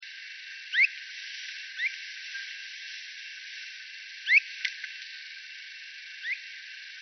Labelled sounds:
Javan Plover (Charadrius javanicus)
- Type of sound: call
- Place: Semarang, Central Java, Indonesia
- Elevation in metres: 20
- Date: 2006-08-06 14:00